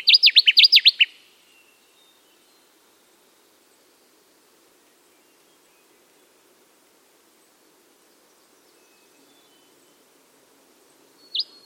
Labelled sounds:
Connecticut Warbler (Oporornis agilis)
- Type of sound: song